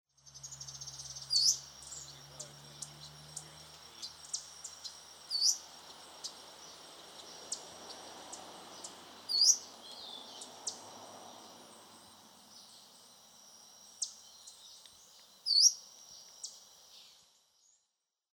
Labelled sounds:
Crimson-collared Tanager (Ramphocelus sanguinolentus)
- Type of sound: call
- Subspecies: apricus
- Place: Near Lake Arenal, Alajuela, Costa Rica
- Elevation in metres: 600
- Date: 2010-03-19 14:36
- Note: Some road noise filtered down